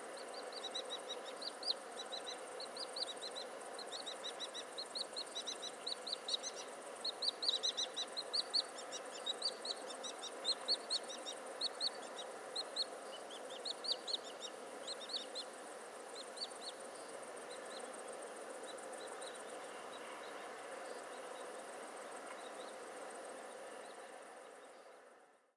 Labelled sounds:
Wood Sandpiper (Tringa glareola)
- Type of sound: nocturnal flight call